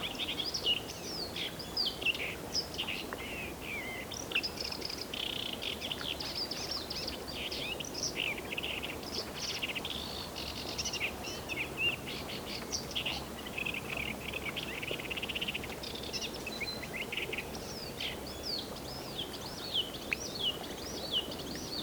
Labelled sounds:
Paddyfield Warbler (Acrocephalus agricola)
- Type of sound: song